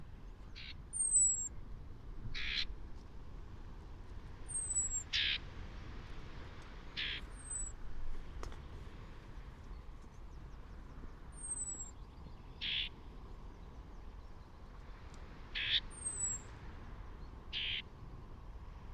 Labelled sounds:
Common Whitethroat (Curruca communis)
- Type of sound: alarm call, song
- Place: Arklow, Wicklow, County Wicklow, Ireland
- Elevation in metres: 20
- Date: 2022-05-12 08:00